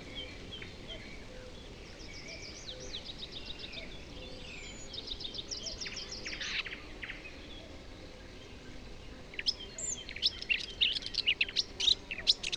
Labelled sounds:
Red-backed Shrike (Lanius collurio)
- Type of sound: song